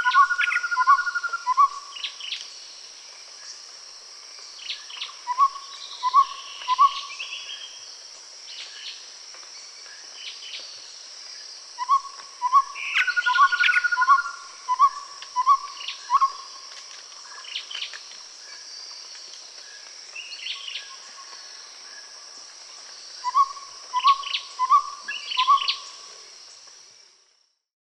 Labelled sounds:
Chestnut-rumped Babbler (Stachyris maculata)
- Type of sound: song